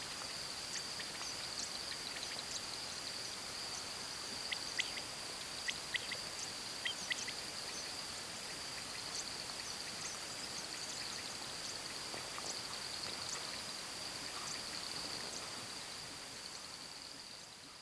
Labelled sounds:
Common Quail (Coturnix coturnix)
- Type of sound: song